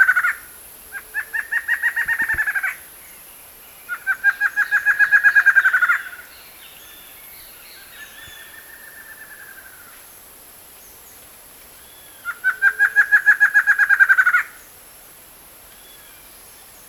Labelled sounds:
Chestnut-backed Antshrike (Thamnophilus palliatus)
- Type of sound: song